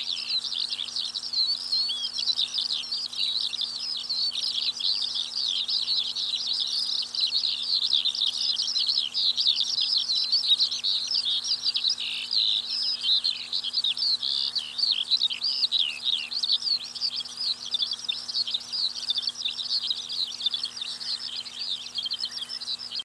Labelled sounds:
Eurasian Skylark (Alauda arvensis)
- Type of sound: song